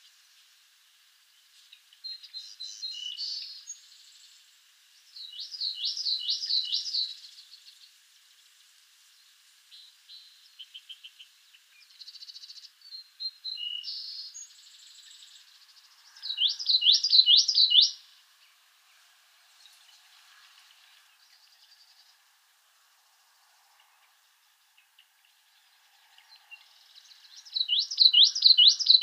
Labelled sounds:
Common Yellowthroat (Geothlypis trichas)
- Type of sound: song